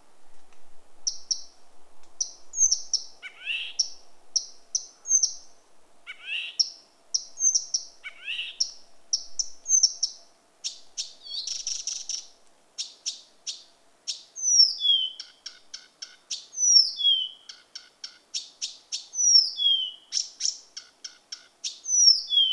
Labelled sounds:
Blyth's Reed Warbler (Acrocephalus dumetorum)